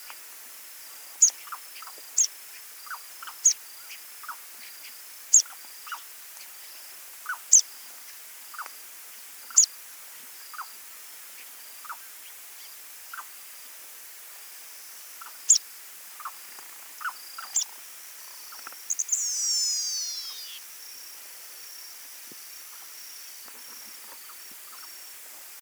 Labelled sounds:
Yellowish Pipit (Anthus lutescens)